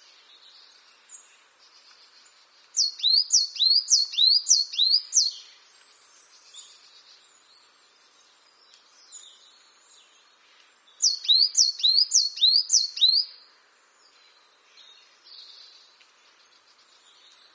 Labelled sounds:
Coal Tit (Periparus ater)
- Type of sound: song